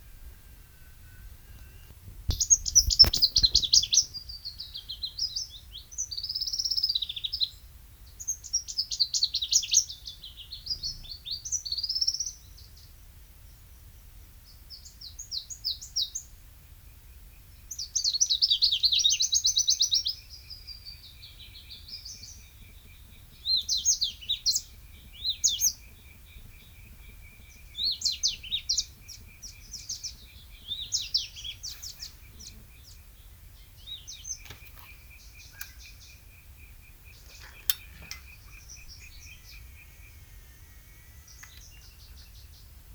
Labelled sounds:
Brown Woodland Warbler (Phylloscopus umbrovirens)
- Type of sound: song
- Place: Castle Forest Lodge, Mt. Kenya, Kirinyaga County, Kenya
- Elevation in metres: 2100
- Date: 2019-03-14 07:00
- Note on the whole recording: Two individuals, interacting while actively moving about low brush and forest edge